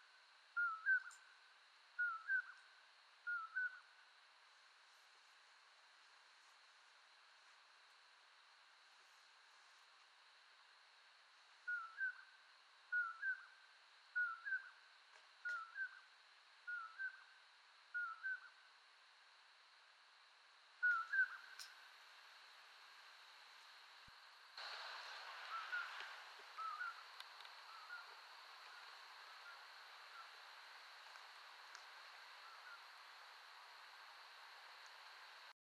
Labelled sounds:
Common Poorwill (Phalaenoptilus nuttallii)
- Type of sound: song